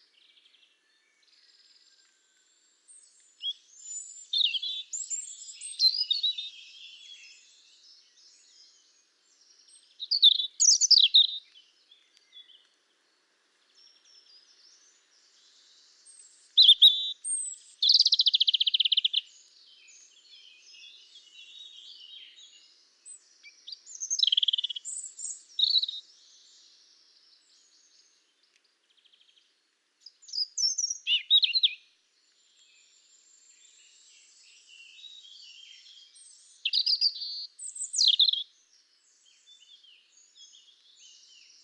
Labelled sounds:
European Robin (Erithacus rubecula)
- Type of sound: song